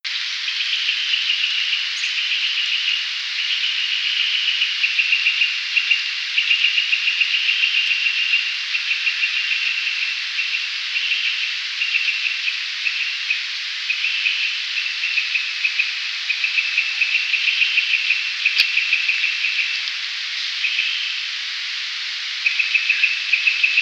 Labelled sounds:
Eurasian Nuthatch (Sitta europaea)
- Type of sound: call
- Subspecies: asiatica
- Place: Baikal Ringing Station, Tankhoy, Irkutsk, Russian Federation
- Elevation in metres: 440
- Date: 2018-06-09 14:45